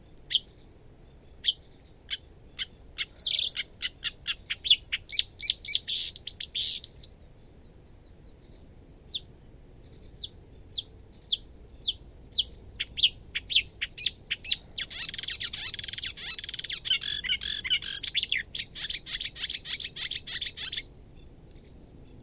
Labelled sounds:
Marsh Warbler (Acrocephalus palustris)
- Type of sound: song